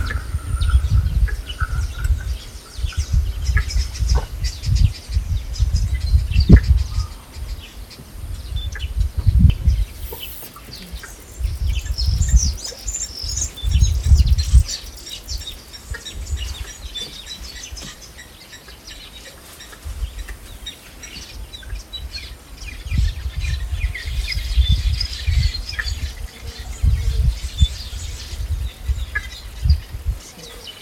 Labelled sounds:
Dwarf Bittern (Ixobrychus sturmii)
- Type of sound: call
- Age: adult
- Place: Zaagkuilsdrift Lodge, South Africa
- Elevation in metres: 1015
- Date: 2021-01-23 15:20
- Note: Bird calling at various intervals, a short croak similar to XC375030 flight call. Bird calls at 0;1;3.5;6.5;8.5;11;16;19;21;26;29s. Calling from an open perch